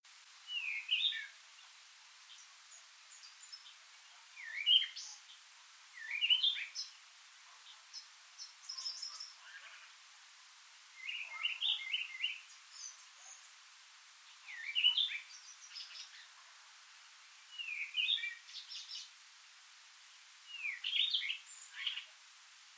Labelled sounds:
Cape Robin-Chat (Cossypha caffra)
- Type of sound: song
- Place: Grahamstown, Western District, Eastern Cape, South Africa
- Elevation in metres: 550
- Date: 2015-07-28 18:00
- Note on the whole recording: Bird heard singing from a tree where is normally roosts in a suburban garden after sunset in winter. Slight high pass filtering used